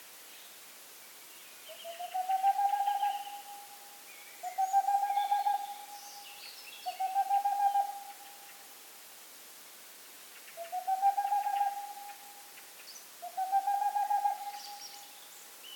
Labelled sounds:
Boreal Owl (Aegolius funereus)
- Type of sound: song